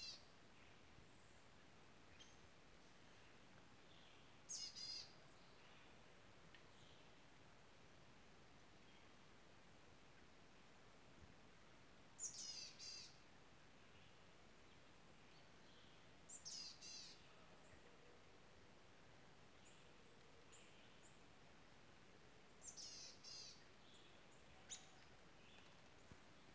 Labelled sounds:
Boreal Chickadee (Poecile hudsonicus)
- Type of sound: song